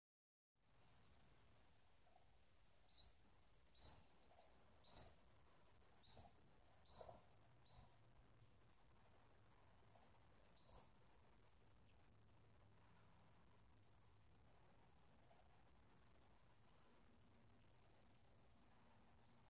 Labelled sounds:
Common Chiffchaff (Phylloscopus collybita)
- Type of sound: call
- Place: Beskid Zywiecki Mountains, Poland
- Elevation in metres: 350
- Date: 2016-10-23 14:00